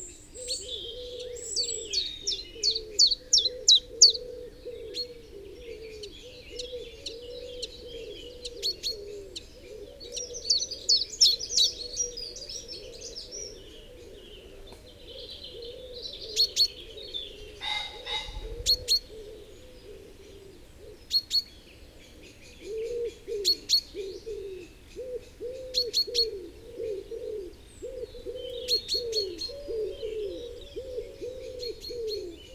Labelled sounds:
Common Chiffchaff (Phylloscopus collybita)
- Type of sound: song